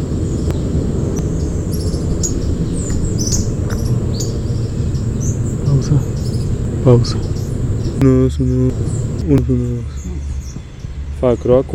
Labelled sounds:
Scaly-breasted Hummingbird (Phaeochroa cuvierii)
- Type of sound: song